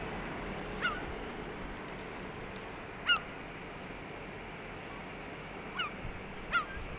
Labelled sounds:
European Herring Gull (Larus argentatus)
- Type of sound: call
- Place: Mallaig Ferry Terminal, Highland Council, Scotland, United Kingdom
- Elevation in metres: 0
- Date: 2020-08-15 12:19